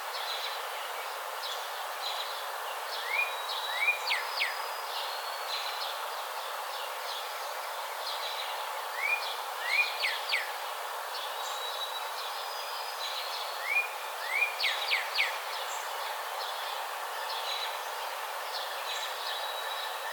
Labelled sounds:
Northern Cardinal (Cardinalis cardinalis)
- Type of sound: dawn song